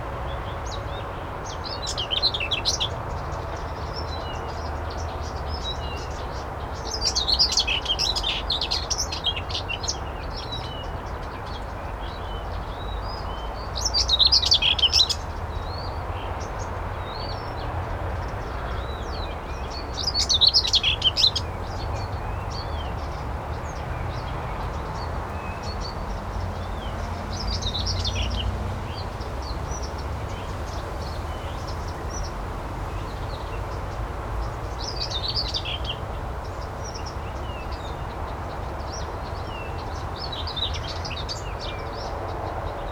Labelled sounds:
Common Whitethroat (Curruca communis)
- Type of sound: song